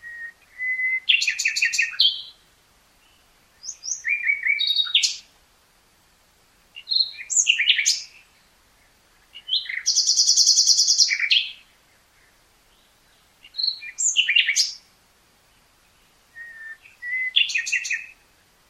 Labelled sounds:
Common Nightingale (Luscinia megarhynchos)
- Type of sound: song